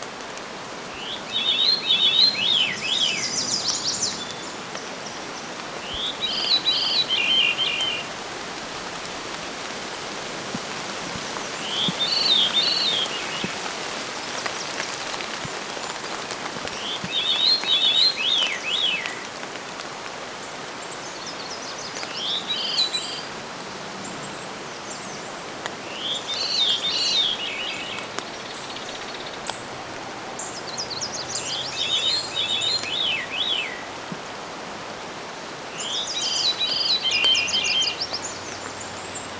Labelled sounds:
Veery (Catharus fuscescens)